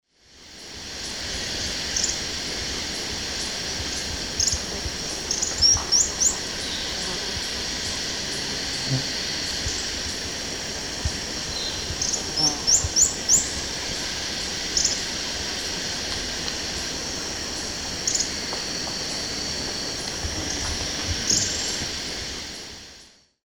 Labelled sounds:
Spectacled Bristle Tyrant (Pogonotriccus orbitalis)
- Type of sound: call, song
- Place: Napo: El Para, E of Archidona, Ecuador
- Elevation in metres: 750
- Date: 1999-08-06